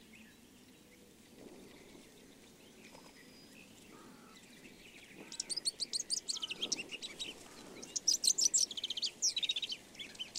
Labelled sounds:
Red-backed Shrike (Lanius collurio)